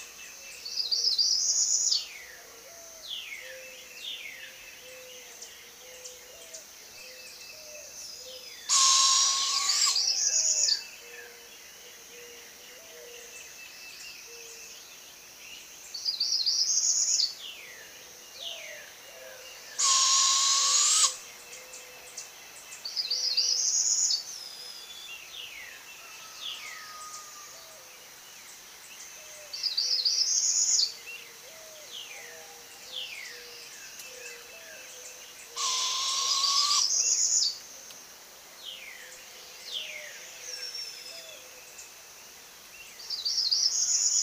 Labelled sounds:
Barred Owl (Strix varia)
- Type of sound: begging call